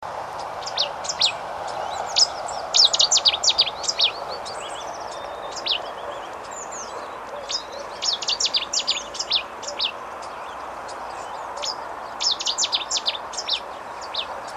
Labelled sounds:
Cetti's Warbler (Cettia cetti)
- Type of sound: song
- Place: Alcochete, Alcochete Municipality, Setúbal, Portugal
- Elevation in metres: 10
- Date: 2014-09-30 10:00